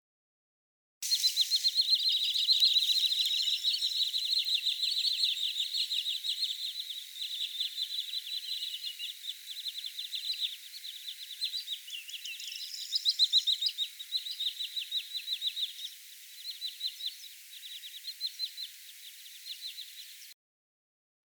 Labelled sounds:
Wood Sandpiper (Tringa glareola)
- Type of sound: flight call
- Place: Gmina Kórnik (near Żerniki), Poznański, wielkopolskie, Poland
- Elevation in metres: 70
- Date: 2020-05-14 20:30